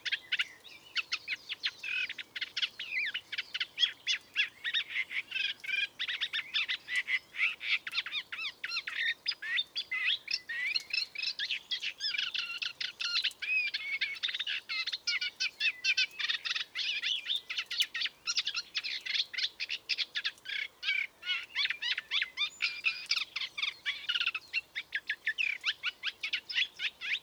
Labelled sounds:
Eurasian Reed Warbler (Acrocephalus scirpaceus)
- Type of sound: song